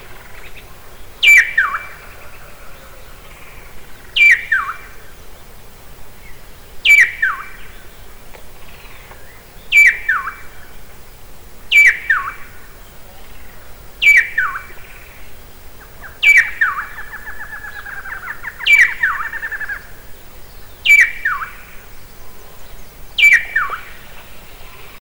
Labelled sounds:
Rosy Thrush-tanager (Rhodinocichla rosea)
- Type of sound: song